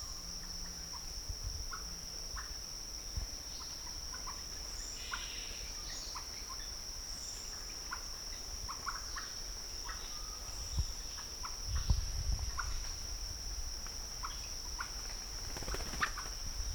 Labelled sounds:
Sao Tome Thrush (Turdus olivaceofuscus)
- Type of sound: call